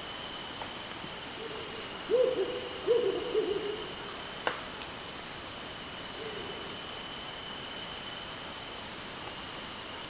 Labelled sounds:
African Wood Owl (Strix woodfordii)
- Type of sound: call